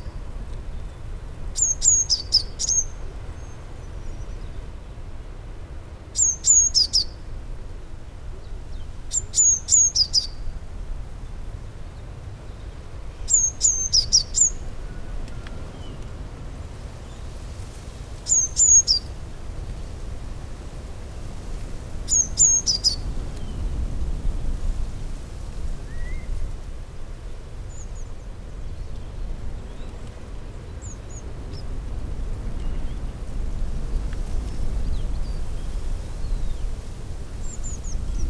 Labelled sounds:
Eurasian Blue Tit (Cyanistes caeruleus)
- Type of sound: call